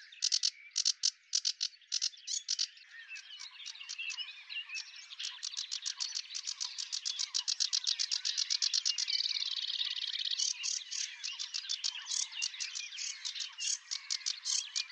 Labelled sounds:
Sedge Warbler (Acrocephalus schoenobaenus)
- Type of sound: song